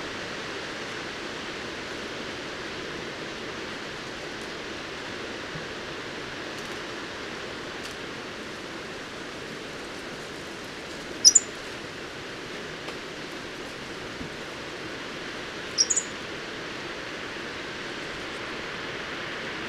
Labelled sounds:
Gansu Leaf Warbler (Phylloscopus kansuensis)
- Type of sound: call
- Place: Baise Shi, Guangxi Zhuangzuzizhiqu, China
- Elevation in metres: 812
- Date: 2017-12-16 09:27